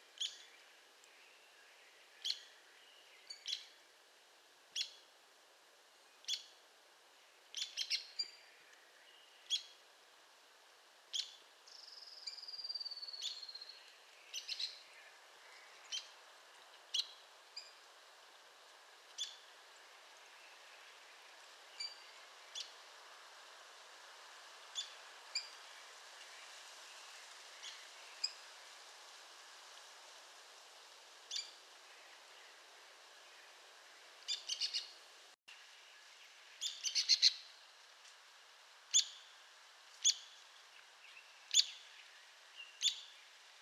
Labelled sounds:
Arizona Woodpecker (Leuconotopicus arizonae)